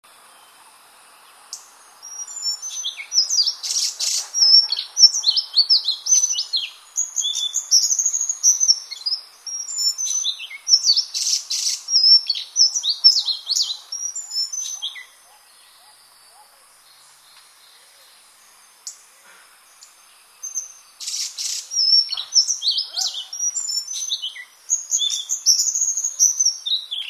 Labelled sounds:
Rufous-browed Flycatcher (Anthipes solitaris)
- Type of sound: song
- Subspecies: solitaris
- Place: Tapan Road, West Sumatra, Sumatra, Indonesia
- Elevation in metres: 1100
- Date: 2016-07-09 08:00
- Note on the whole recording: Same bird as XC409380, XC409381